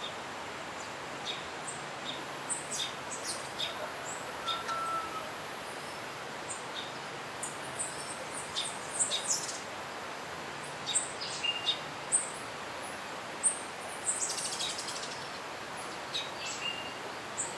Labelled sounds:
Lemon-rumped Tanager (Ramphocelus icteronotus)